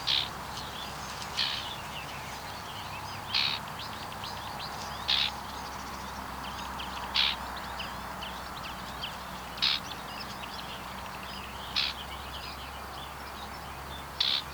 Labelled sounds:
Marsh Warbler (Acrocephalus palustris)
- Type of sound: call